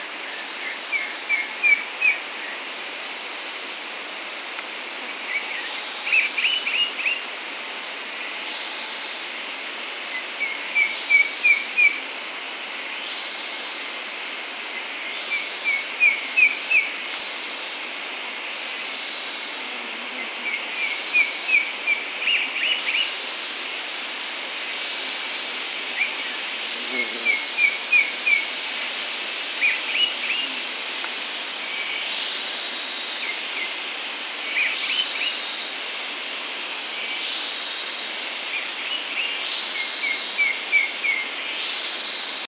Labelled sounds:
Penan Bulbul (Alophoixus ruficrissus)
- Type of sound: song